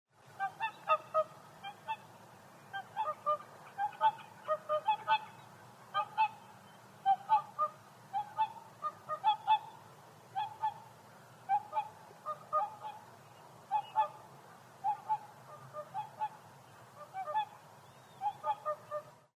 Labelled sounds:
Whooper Swan (Cygnus cygnus)
- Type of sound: call
- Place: Hjälstaviken, Uppland, Sweden
- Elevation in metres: 50
- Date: 2011-05-09 23:00